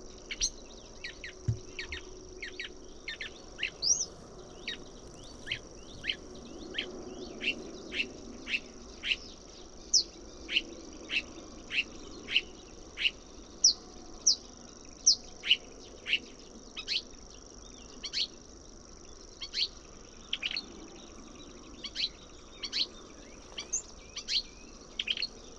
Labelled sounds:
Marsh Warbler (Acrocephalus palustris)